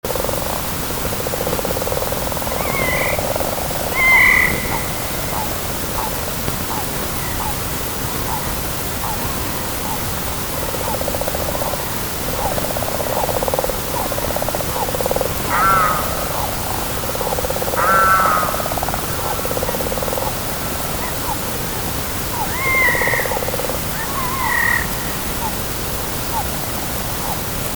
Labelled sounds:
Horned Grebe (Podiceps auritus)
- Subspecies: auritus
- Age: adult
- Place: Loch Ruadhainn, Highland, Scotland, United Kingdom
- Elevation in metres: 220
- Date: 2021-03-19 05:16